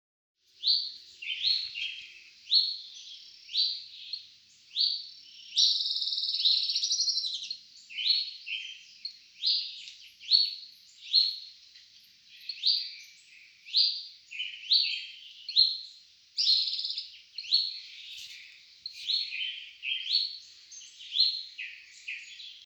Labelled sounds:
Southern Bristle Tyrant (Pogonotriccus eximius)
- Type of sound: call, song
- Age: adult
- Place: Parque Estadual da Cantareira, Núcleo Engordador, São Paulo, SP, Brazil
- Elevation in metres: 900
- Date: 2019-12-08 12:12